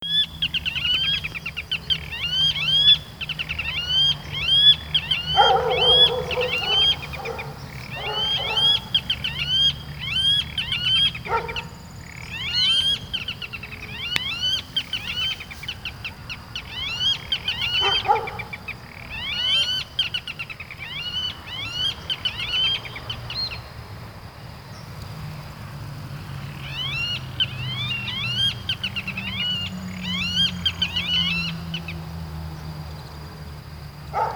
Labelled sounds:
Blackish Rail (Pardirallus nigricans)
- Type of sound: song
- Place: Posadas, Capital, Misiónes, Argentina
- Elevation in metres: 90
- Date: 2015-06-13 10:30
- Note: Una pareja vocalizando de manera espontánea en la Reserva urbana Arroyo Itá de la Ciudad de Posadas. Ambos individuos caminaban en la orilla del arroyo en el sector aledaño al puente peatonal de la reserva Pardirallus nigricans